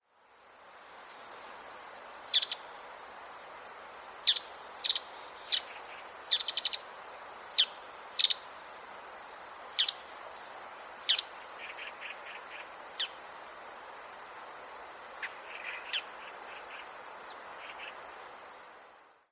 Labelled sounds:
Bull-headed Shrike (Lanius bucephalus)
- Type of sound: call
- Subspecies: bucephalus
- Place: West Daejeon, South Korea
- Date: 2011-10-21 09:13